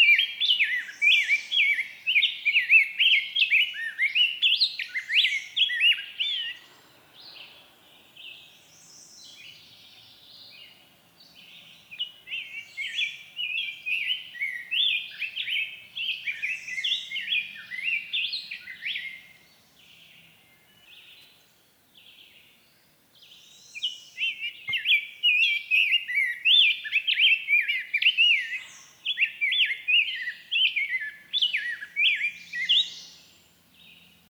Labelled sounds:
Rose-breasted Grosbeak (Pheucticus ludovicianus)
- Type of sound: song